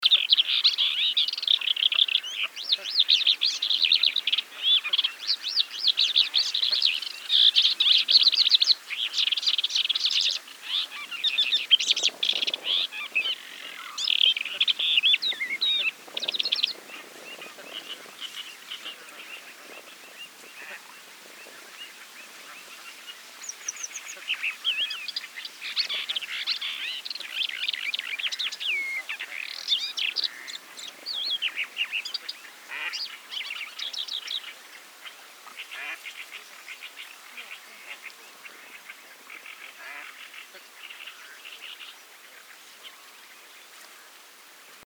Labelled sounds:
Paddyfield Warbler (Acrocephalus agricola)
- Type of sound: song
- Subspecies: agricola
- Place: Elsen Tasarkhai wetland, Tariat, Arkhangai, Mongolia
- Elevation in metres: 2100
- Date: 2017-06-02 06:39